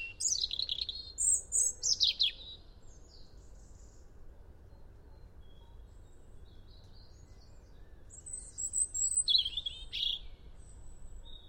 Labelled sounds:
European Robin (Erithacus rubecula)
- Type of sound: song